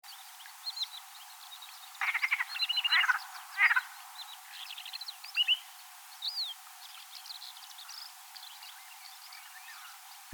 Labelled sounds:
Terek Sandpiper (Xenus cinereus)
- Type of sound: flight call
- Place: Kazaly District, Kyzylorda Province, Kazakhstan
- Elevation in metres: 90
- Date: 2014-05-16 04:30